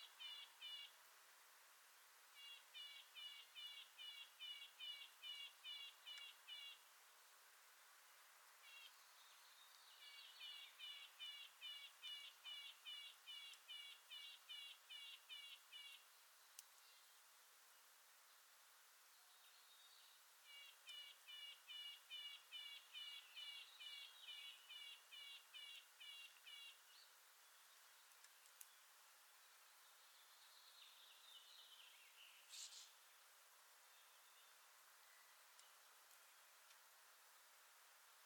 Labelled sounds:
Red-breasted Nuthatch (Sitta canadensis)